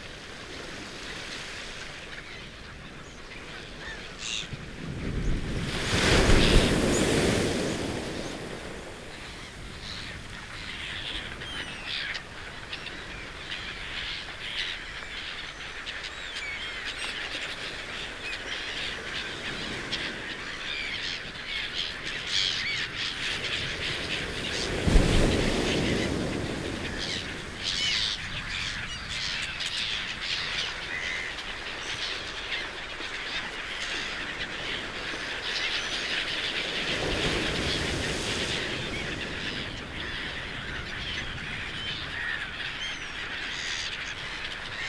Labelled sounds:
Black-headed Gull (Chroicocephalus ridibundus)